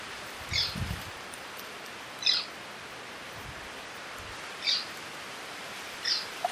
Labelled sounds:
White-bearded Manakin (Manacus manacus)
- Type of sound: call
- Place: Pontal da Barra, Maceió, Alagoas, Brazil
- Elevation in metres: 0
- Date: 2022-01-08 11:02